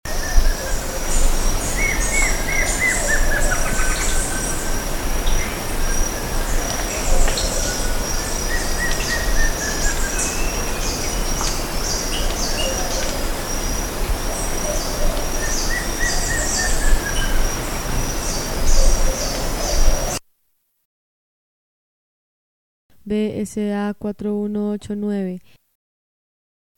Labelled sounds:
Plain Antvireo (Dysithamnus mentalis)
- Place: Territorio Kofán, Cuenca alta de los ríos Rumiyaco y Ranchería-Maloca Taita Querubín, Colombia
- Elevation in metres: 800
- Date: 1998-01-09